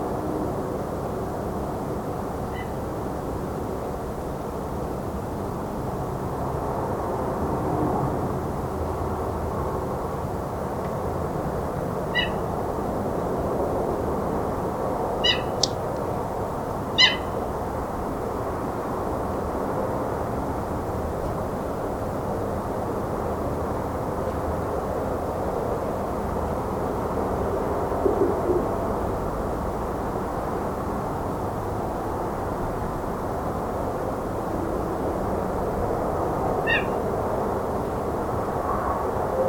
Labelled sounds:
Eurasian Coot (Fulica atra)
- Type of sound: nocturnal flight call
- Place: Great Britain (near Shirley), West Midlands, England, United Kingdom
- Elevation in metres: 130
- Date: 2021-03-05 23:00
- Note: Sound recorded over a suburban housing estate. Had to resort to Audacity's Noise Filter to reduce motorway noise which was particularly bad on this still night